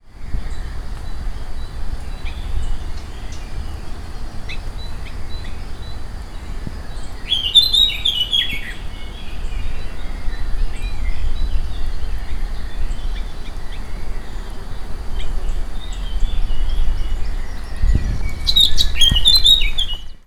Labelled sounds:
Eurasian Blackcap (Sylvia atricapilla)
- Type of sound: call, song
- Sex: male
- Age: adult
- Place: Arrondissement de Foix (near Bénac), Ariège, Occitanie, France
- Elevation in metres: 600
- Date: 2023-04-29 14:00
- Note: Chant entrecoupé de "huin"